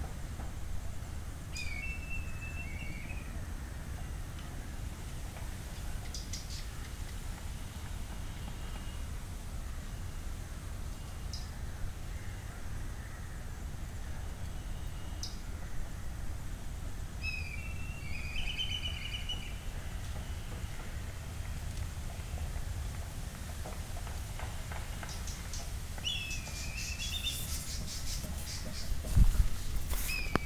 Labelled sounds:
Black Kite (Milvus migrans)
- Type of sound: call